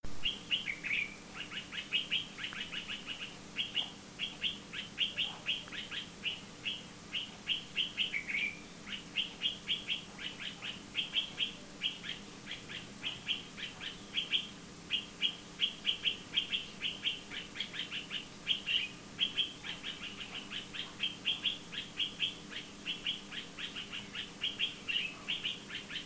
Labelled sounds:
Dark-capped Bulbul (Pycnonotus tricolor)
- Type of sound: alarm call
- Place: Grahamstown, Western District, Eastern Cape, South Africa
- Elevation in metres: 600
- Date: 2016-01-06 10:00
- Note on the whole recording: Bird heard calling excitedly in a tree in a suburban garden